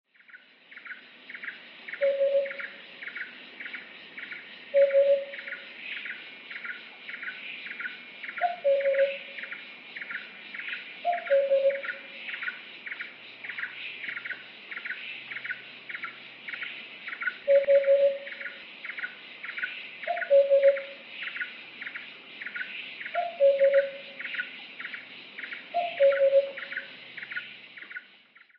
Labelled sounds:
Sunda Cuckoo (Cuculus lepidus)
- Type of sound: song
- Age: adult
- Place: Fraser's Hill (Telecom loop), Pahang, Malaysia
- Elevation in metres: 1300
- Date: 2022-05-13 09:30